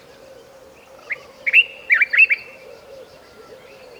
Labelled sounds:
Common Bulbul (Pycnonotus barbatus)
- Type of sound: song
- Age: adult
- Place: West Kanyada (near Rodi Kopany), Asego, Homa Bay County, Kenya
- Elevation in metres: 1400
- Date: 2023-06-04 07:00